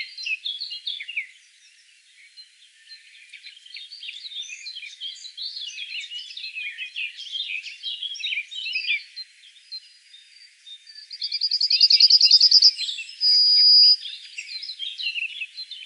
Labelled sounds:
Yellowhammer (Emberiza citrinella)
- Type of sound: song